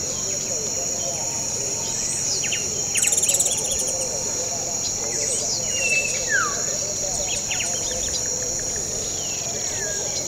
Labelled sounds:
Green-tailed Goldenthroat (Polytmus theresiae)
- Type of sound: song